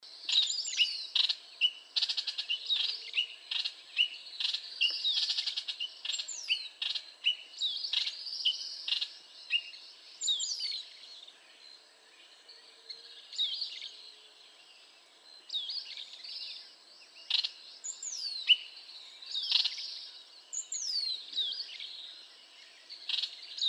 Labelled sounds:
Rose-throated Becard (Pachyramphus aglaiae)
- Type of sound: dawn song
- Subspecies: albiventris
- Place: Las Cabras, Álamos, Sonora, Mexico
- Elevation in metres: 300
- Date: 2018-07-21 05:12